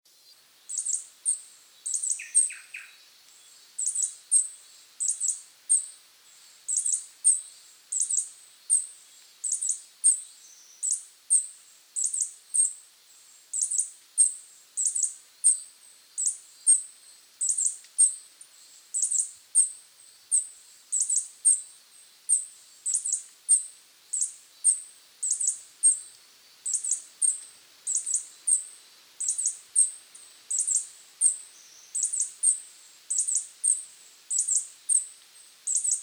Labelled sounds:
Great-billed Hermit (Phaethornis malaris)
- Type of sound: call, song
- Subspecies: margarettae
- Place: Estação Ecológica de Murici, Murici, Alagoas, Brazil
- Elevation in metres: 540
- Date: 2007-12-09 12:15
- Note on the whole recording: DCB 599-4, chasing calls at 3:22